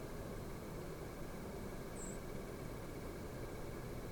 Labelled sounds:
Grasshopper Sparrow (Ammodramus savannarum)
- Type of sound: nocturnal flight call
- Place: Cavan-Monaghan (near Millbrook), Peterborough County, Ontario, Canada
- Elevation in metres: 240
- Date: 2021-09-11 05:00
- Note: Recorded at Millbrook Nocturnal Flight Call Station